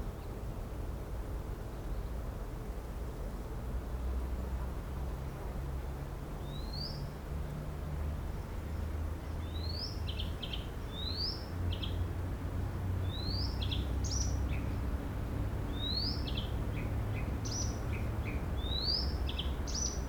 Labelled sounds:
Blyth's Reed Warbler (Acrocephalus dumetorum)
- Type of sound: song